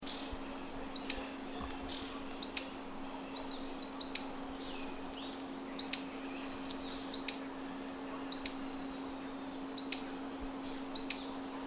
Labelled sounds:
Rough-legged Tyrannulet (Phyllomyias burmeisteri)
- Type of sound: call
- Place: Monte Alegre, Telêmaco Borba, Paraná, Brazil
- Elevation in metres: 850
- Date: 2012-08-01 06:30
- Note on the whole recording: FNJV 29948 - Casa da Floresta